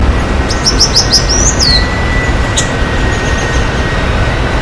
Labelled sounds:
Black-breasted Boatbill (Machaerirhynchus nigripectus)
- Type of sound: call
- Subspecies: saturatus
- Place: Tembagapura, Freeport, Papua, Indonesia
- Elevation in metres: 2400
- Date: 1997-01-30 11:20